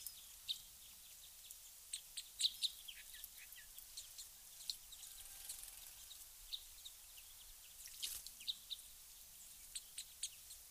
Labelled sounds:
Red Crossbill (Loxia curvirostra)